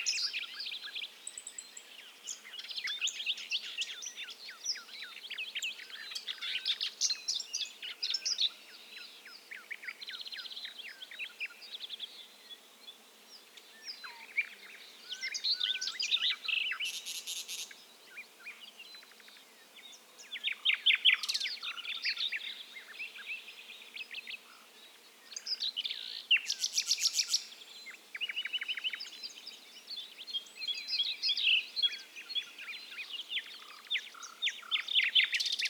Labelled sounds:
Common Nightingale (Luscinia megarhynchos)
- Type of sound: song